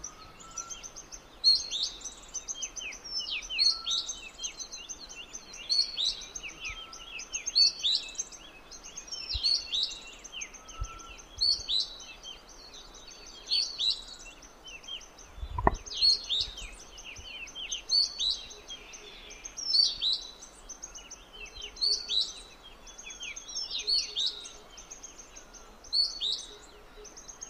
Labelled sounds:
Hodgson's Hawk-Cuckoo (Hierococcyx nisicolor)
- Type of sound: song